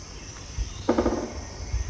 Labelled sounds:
Crimson-crested Woodpecker (Campephilus melanoleucos)
- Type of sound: song
- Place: Cocha Cashu Biological Station, Manu National Park, Peru
- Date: 2001-08-29
- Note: single drum. Habitat: Evergreen lowland forest, Flood plain forest. Ref: CC4B236